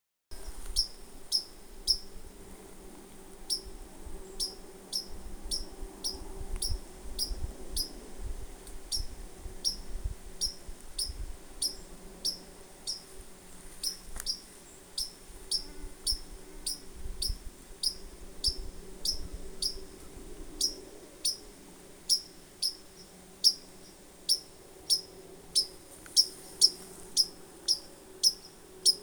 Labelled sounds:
White-throated Sparrow (Zonotrichia albicollis)
- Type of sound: call
- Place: Abitibi-Ouest Regional County Municipality (near Duparquet), Abitibi-Témiscamingue, Quebec, Canada
- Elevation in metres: 280
- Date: 2023-08-04 09:30